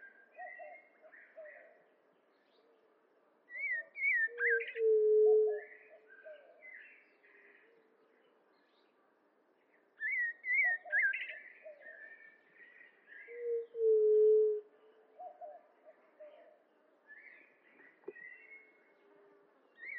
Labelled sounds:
White-tipped Dove (Leptotila verreauxi)
- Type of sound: song